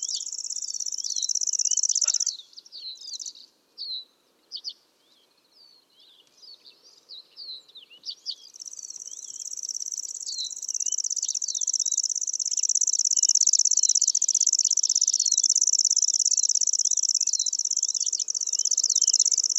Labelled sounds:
Lanceolated Warbler (Locustella lanceolata)
- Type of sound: song